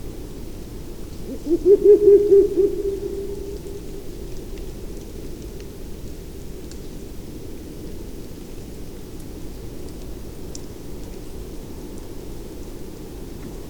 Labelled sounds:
Ural Owl (Strix uralensis)
- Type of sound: alarm call
- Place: Gullberget, Fasterna, Uppland, Sweden
- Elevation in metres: 40
- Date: 2021-02-19 22:53
- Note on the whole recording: Defensivläte. May have been caused by preceding conflicts with neighboring Strix aluco hooting